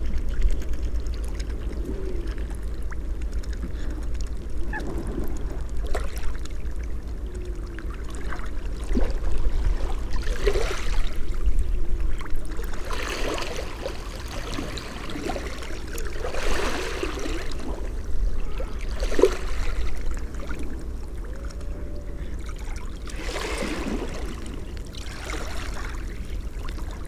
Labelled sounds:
Dunlin (Calidris alpina)
- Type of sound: call
- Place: Zatoka Gdańska, Poland
- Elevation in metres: 0
- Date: 2014-10-12 00:00
- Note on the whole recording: Calls of six feeding birds competing for food. One bird was specially aggressive and one bird more frighting. In the background Grey Seal